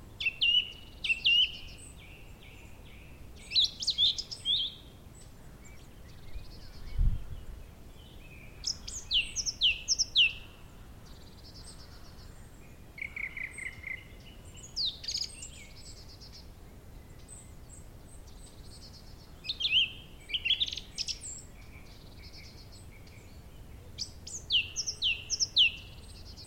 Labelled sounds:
Song Thrush (Turdus philomelos)
- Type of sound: song